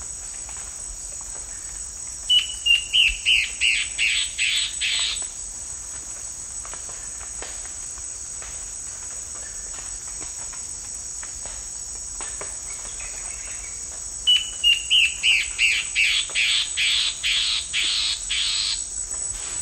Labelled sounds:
Peruvian Warbling Antbird (Hypocnemis peruviana)
- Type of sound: song